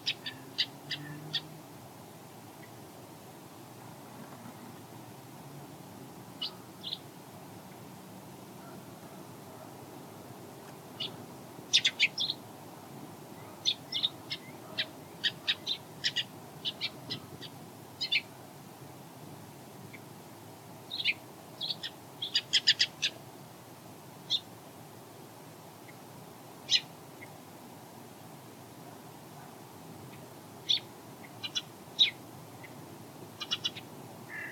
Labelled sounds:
Eurasian Tree Sparrow (Passer montanus)
- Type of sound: call